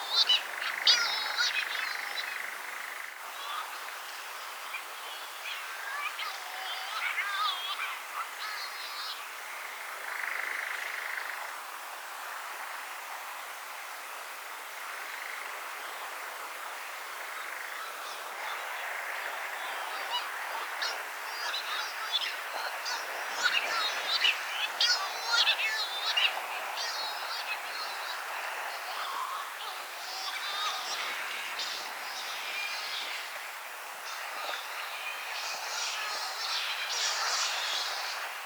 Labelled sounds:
Scopoli's Shearwater (Calonectris diomedea)